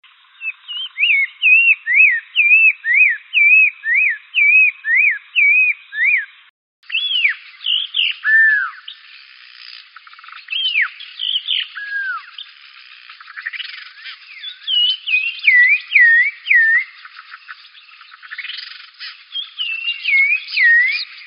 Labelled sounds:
Black-crowned Tchagra (Tchagra senegalus)
- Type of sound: song
- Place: Bugungu Airstrip, Murchinson Falls National Park, Uganda
- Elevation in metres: 800
- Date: 2011-07-12 08:24
- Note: Two song types here: typical song given in a song-flight or from a perch and an alternate (second part) song